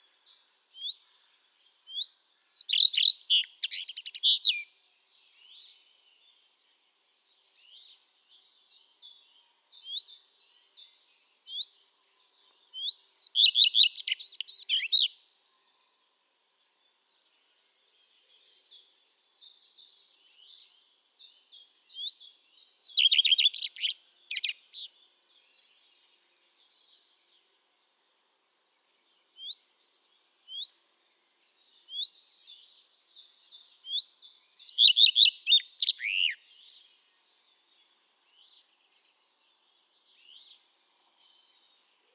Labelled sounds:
Common Redstart (Phoenicurus phoenicurus)
- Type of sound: song